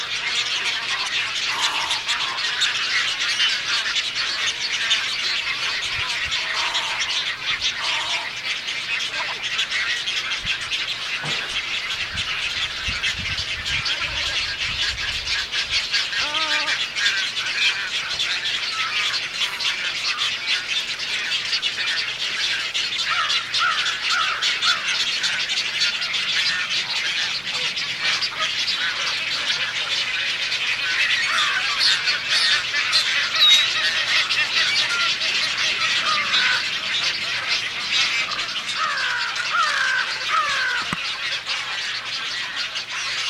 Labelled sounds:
Great Egret (Ardea alba)
- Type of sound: begging call, call
- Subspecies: egretta
- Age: juvenile
- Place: Savannah, Chatham, Georgia, United States
- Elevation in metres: 3
- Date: 2013-06-01 17:00
- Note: gaggle of begging calls at a rookery of 100-plus nests on and island in the middle of a suburban lagoon. Interspersed are the calls of squabbling adults. The rookery is host to Double-crested Cormorant, Anhinga, Snowy Egret and Common Gallinule as breeders. Others regularly on the island in surrounding trees are Black-crowned Night-Heron, Wood Stork and both Black and Turkey Vulture. The habitat on the rookery consists of scrubby trees on which nests of sticks are constructed, and higher grasses. Most of the behavior centered around the nestlings begging for food. Most of the nestlings are still in the down stage, although feathers are appearing